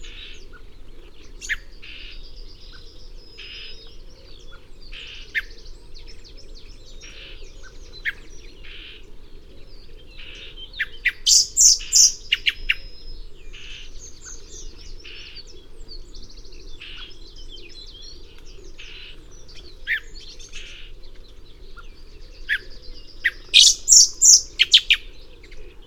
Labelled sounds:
Common Blackbird (Turdus merula)
- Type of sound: call